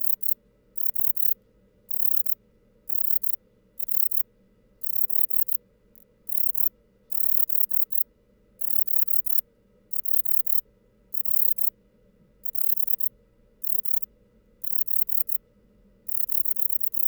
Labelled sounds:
Bicolorana bicolor
- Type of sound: calling song